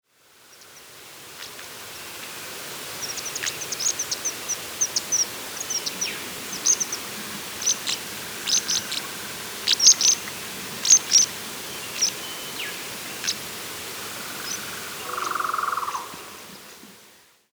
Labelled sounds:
Blue-winged Parrot (Neophema chrysostoma)
- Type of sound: flight call
- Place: Quoiba, Devonport City Council, Tasmania, Australia
- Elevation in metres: 30
- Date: 2019-10-07 09:00